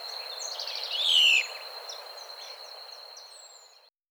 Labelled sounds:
Highland Elaenia (Elaenia obscura)
- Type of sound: call
- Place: Valera (near Cocachimba), Bongará Province, Amazonas, Peru
- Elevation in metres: 1900
- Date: 2023-10-28 07:00